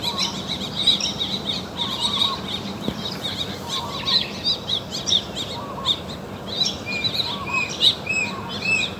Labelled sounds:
White-breasted Woodswallow (Artamus leucorynchus)
- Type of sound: call
- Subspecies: leucopygialis
- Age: adult
- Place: Charles Darwin University, Darwin Municipality, Northern Territory, Australia
- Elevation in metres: 10
- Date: 2021-05-03 06:45
- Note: agitated or aggressive calls made towards Grey Goshawk